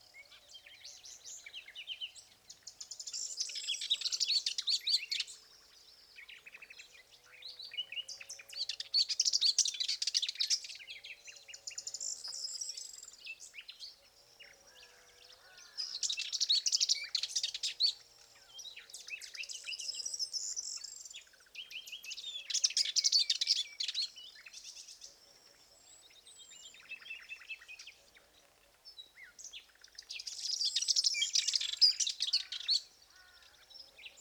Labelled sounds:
Eastern Subalpine Warbler (Curruca cantillans)
- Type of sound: song